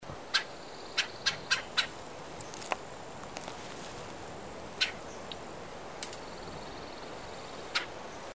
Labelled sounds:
Red-bellied Woodpecker (Melanerpes carolinus)
- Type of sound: call
- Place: St. Marks NWR, Wakulla County, Florida, United States
- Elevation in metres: 0
- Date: 2021-03-20 13:29
- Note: Observed along road in oak tree. Recording unedited